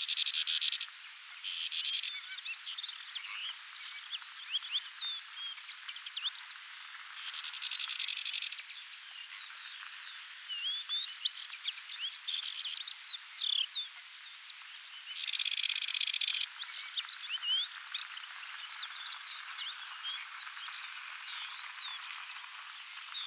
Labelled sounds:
Spectacled Warbler (Curruca conspicillata)